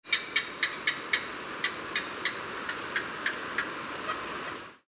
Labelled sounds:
Green Heron (Butorides virescens)